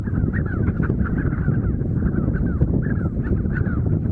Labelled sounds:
Crowned Sandgrouse (Pterocles coronatus)
- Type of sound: call
- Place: Errachidia Province, Drâa-Tafilalet, Morocco
- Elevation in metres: 750
- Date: 2017-04-06 07:00